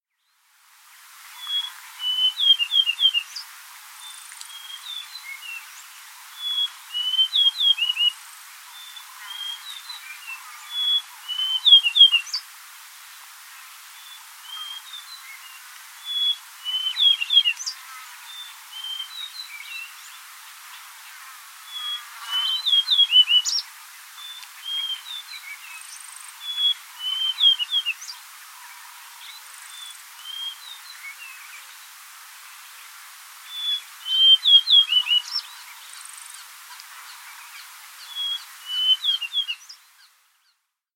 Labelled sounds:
Brown Scrub Robin (Cercotrichas signata)
- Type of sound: song
- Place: Sibuya Private Reserve, Port Alfred, Western District, Eastern Cape, South Africa
- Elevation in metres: 40
- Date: 2017-05-05 10:49
- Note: Bird singing from undergrowth, answered by another